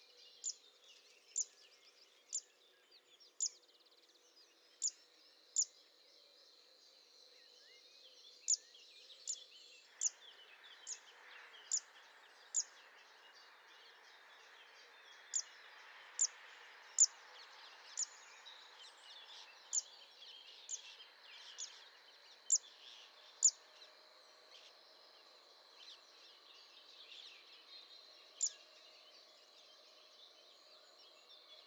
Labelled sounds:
Zitting Cisticola (Cisticola juncidis)
- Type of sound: song